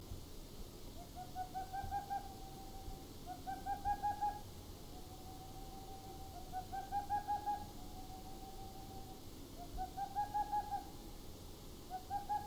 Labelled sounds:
Boreal Owl (Aegolius funereus)
- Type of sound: song
- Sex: male
- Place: Saint-Michel-de-Chaillol, Hautes-Alpes, Provence-Alpes-Côte d'Azur, France
- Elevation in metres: 1800
- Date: 2015-05-17 22:00